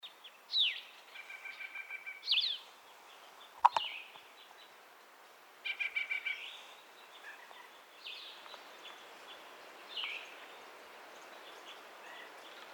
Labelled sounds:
White-breasted Nuthatch (Sitta carolinensis)
- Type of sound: begging call, call
- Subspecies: tenuissima
- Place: Glass Mountain, Mono, California, United States
- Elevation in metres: 2600
- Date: 1995-07-03
- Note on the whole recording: adult calls and contact calls of fledged young and perhaps begging; family group